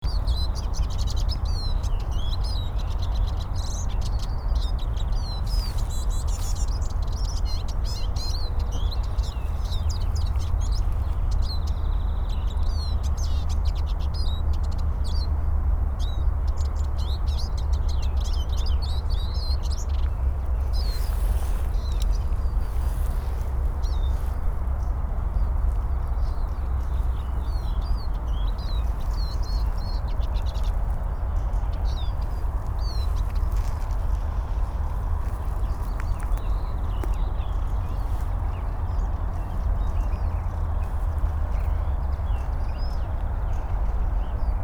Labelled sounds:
Eurasian Siskin (Spinus spinus)
- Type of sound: song
- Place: Cheboksary, Gorod Cheboksary, Chuvashia, Russian Federation
- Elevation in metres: 190
- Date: 2018-05-11 08:00